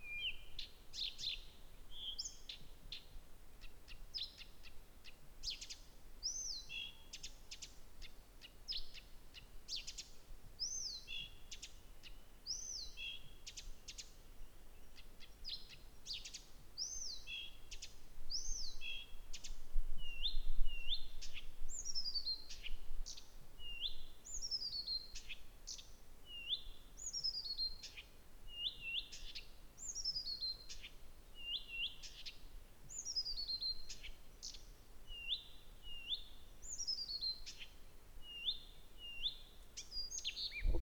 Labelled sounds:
Blyth's Reed Warbler (Acrocephalus dumetorum)
- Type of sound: song